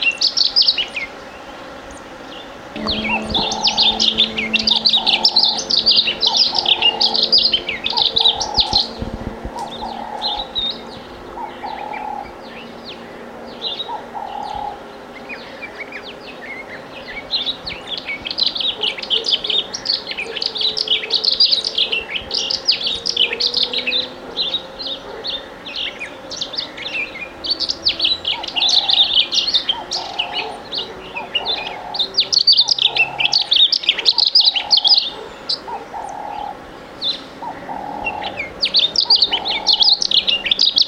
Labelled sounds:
Orange River White-eye (Zosterops pallidus)
- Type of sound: song